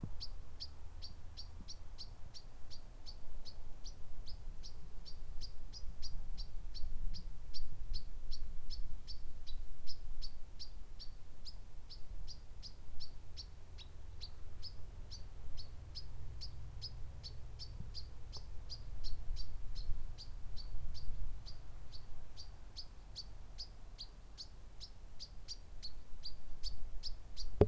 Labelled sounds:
European Pied Flycatcher (Ficedula hypoleuca)
- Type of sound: alarm call, call
- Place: Vilarinha, Portugal
- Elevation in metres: 130
- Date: 2022-09-19 14:59